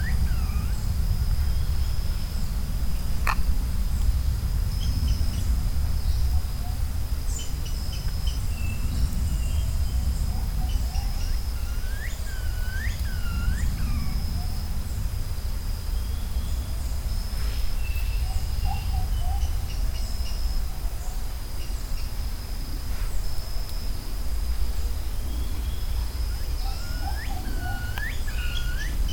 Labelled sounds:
Northern Barred Woodcreeper (Dendrocolaptes sanctithomae)
- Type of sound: masl approx song